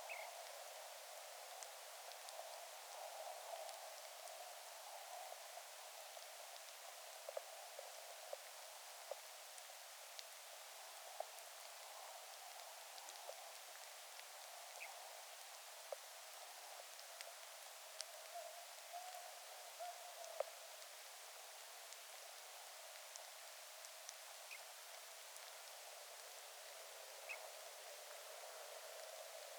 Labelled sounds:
Eurasian Dotterel (Charadrius morinellus)
- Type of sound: call